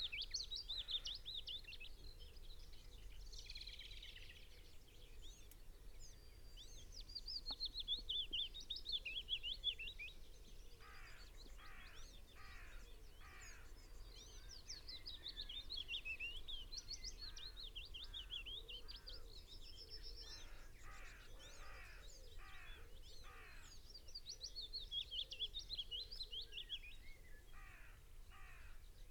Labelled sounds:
Willow Warbler (Phylloscopus trochilus)